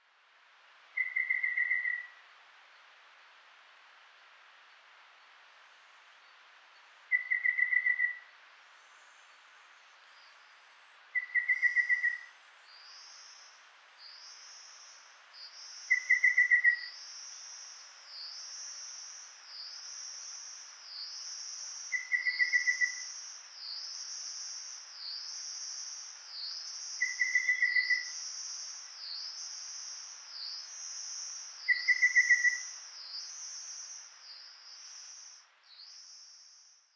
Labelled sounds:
Golden Babbler (Cyanoderma chrysaeum)
- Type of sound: song
- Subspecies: auratum
- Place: Phou Sam Soum, Xiangkhouang, Laos
- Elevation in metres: 2400
- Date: 2021-01-18 14:00
- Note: Same as XC616799